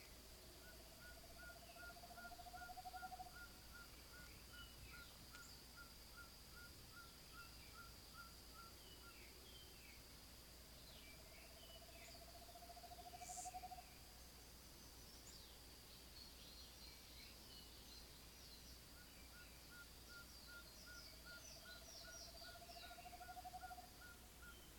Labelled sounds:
Undulated Antpitta (Grallaria squamigera)